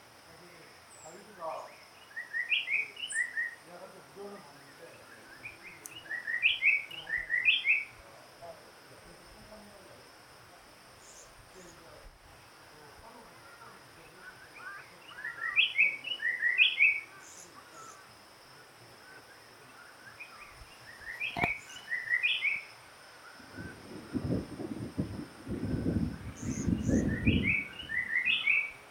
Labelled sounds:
Rüppell's Robin-Chat (Cossypha semirufa)
- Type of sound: song